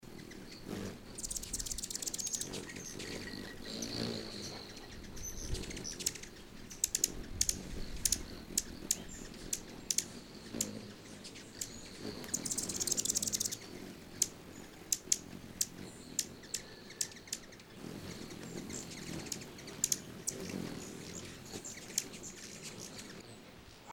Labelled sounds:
Anna's Hummingbird (Calypte anna)
- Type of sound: call
- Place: Portal, Arizona, United States
- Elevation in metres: 1400
- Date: 2012-09-04 13:00
- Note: a migrant or winterer at this location; 5th recording of this individual; immature male